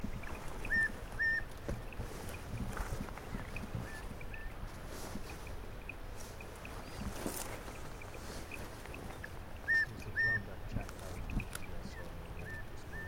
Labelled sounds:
Tawny Antpitta (Grallaria quitensis)
- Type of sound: song
- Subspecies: quitensis
- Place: Cerro de Arcos (Hillstar site), Manu, Saraguro, Loja, Ecuador
- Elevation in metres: 3600
- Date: 2020-01-26 07:42